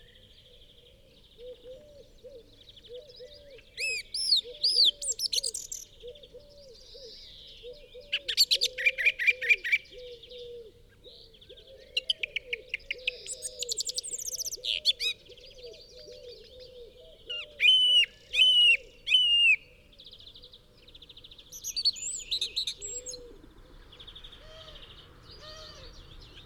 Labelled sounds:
Song Thrush (Turdus philomelos)
- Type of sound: song